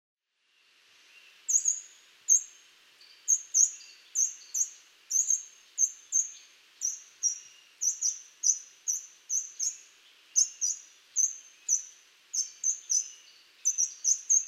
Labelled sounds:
Thorn-tailed Rayadito (Aphrastura spinicauda)
- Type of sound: call
- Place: Reserva Nacional Altos de Lircay, VII Región, Chile
- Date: 2018-11-30 19:00